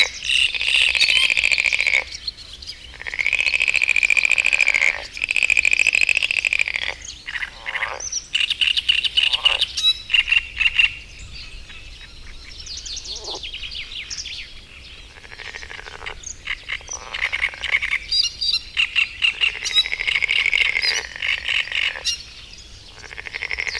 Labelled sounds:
Marsh Frog (Pelophylax ridibundus)
- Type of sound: advertisement call
- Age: adult
- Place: Gmina Tykocin (near Kiermusy), Powiat białostocki, Podlaskie, Poland
- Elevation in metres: 100
- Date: 2014-05-13 05:20
- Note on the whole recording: Marsh frog call ... from time edited extended recording ... background noise